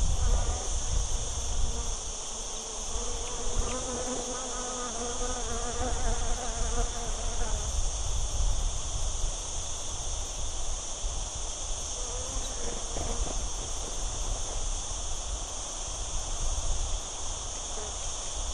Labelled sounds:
Red Crossbill (Loxia curvirostra)